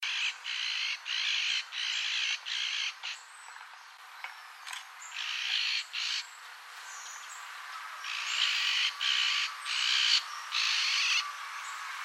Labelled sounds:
Streak-breasted Bulbul (Hypsipetes siquijorensis)
- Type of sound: call
- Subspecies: siquijorensis
- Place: San Juan, Siquijor, Central Visayas, Philippines
- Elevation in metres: 10
- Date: 2016-05-18 16:30